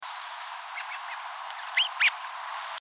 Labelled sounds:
Black-throated Thrush (Turdus atrogularis)
- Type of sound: call?
- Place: Yamalo-Nenetskiy Autonomous Okrug, Russia, Russian Federation
- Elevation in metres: 100
- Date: 2009-06-23 15:44
- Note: Adult male, calls whilst taking off. Also heard in flight